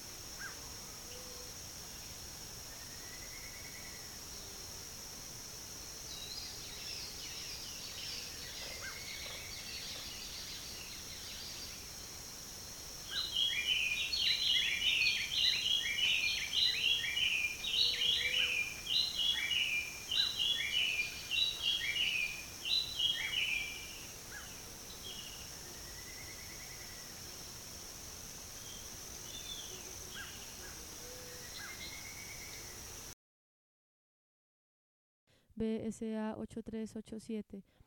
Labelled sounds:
White-breasted Wood Wren (Henicorhina leucosticta)
- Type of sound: song